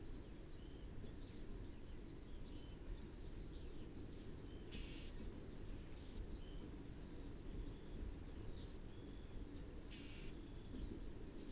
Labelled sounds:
Eurasian Wren (Troglodytes troglodytes)
- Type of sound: begging call
- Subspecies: troglodytes
- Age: juvenile
- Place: Ryedale District (near Helperthorpe), North Yorkshire, England, United Kingdom
- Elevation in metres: 110
- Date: 2021-06-11 05:51